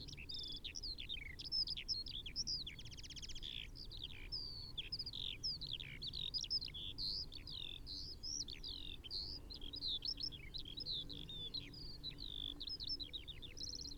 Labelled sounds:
Eurasian Skylark (Alauda arvensis)
- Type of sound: song